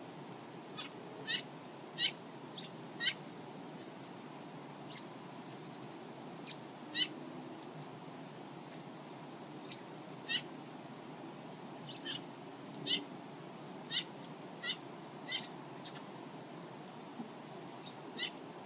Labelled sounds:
Eurasian Tree Sparrow (Passer montanus)